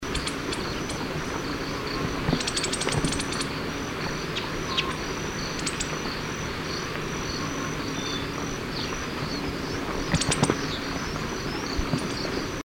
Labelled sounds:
Blue-necked Tanager (Stilpnia cyanicollis)
- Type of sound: call
- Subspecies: cyanopygia
- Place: Guayas: Cerro La Torre, Ecuador
- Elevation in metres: 740
- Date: 1992-07-15